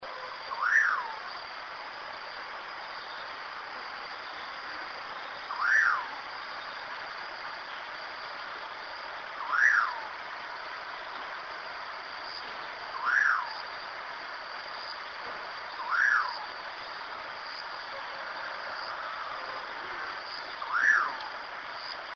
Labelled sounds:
Pauraque (Nyctidromus albicollis)
- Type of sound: song
- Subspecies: albicollis
- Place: El Guisme, El Pangui, Zamora Chinchipe, Ecuador
- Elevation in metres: 900
- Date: 2007-10-23 20:00